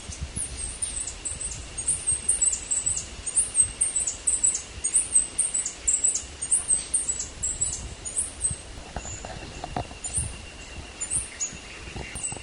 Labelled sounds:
Emerald-chinned Hummingbird (Abeillia abeillei)
- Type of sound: song
- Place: Reserva El Jaguar, Jinotega, Nicaragua
- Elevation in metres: 1300
- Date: 2014-02-16 17:00